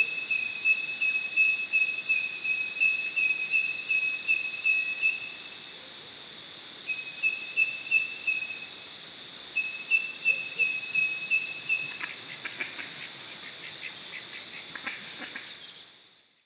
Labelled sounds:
Eastern Yellow Robin (Eopsaltria australis)
- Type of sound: song